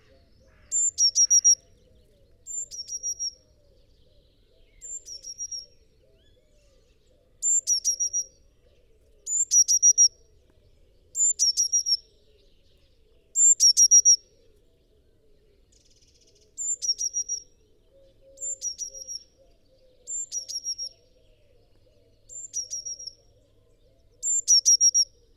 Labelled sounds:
Eurasian Blue Tit (Cyanistes caeruleus)